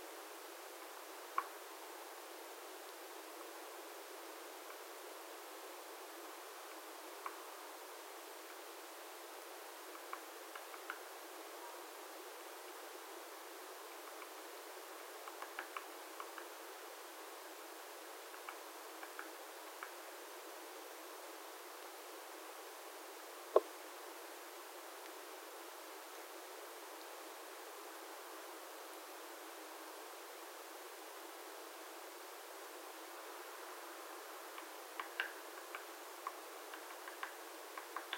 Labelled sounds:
Great Spotted Woodpecker (Dendrocopos major)
- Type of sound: drumming